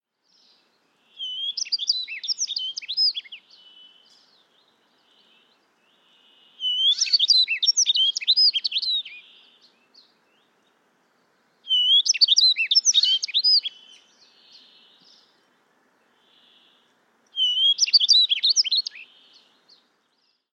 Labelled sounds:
Rustic Bunting (Emberiza rustica)
- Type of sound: song
- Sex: male
- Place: Väster-Stormyran, Lycksele, Västerbottens, Sweden
- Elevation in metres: 460
- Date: 2020-05-25 20:00
- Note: Swamp forest boarding open mire with tussocks, birch and spruce trees